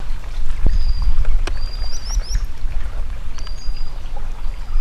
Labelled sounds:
Common Sandpiper (Actitis hypoleucos)
- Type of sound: flight call
- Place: Antsiranana Urban, Antsiranana Province, Madagascar
- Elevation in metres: 0
- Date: 2021-02-22 10:01